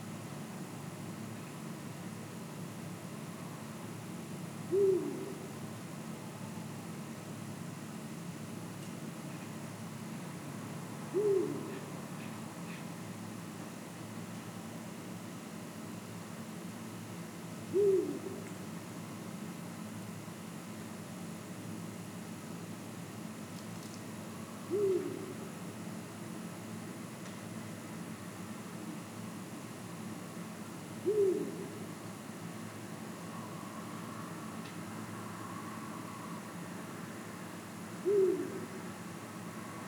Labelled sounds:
Eurasian Eagle-Owl (Bubo bubo)
- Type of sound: song